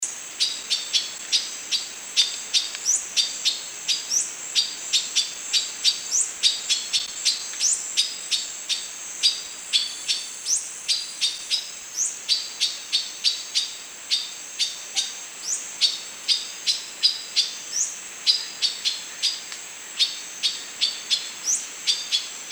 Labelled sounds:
Silver-beaked Tanager (Ramphocelus carbo)
- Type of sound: call
- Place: Manaus. ZF-2 road, Brazil
- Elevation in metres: 90
- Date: 1998-12-14 10:25
- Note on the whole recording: Beside ZF2 road, near INPA tower - terra firme forest edge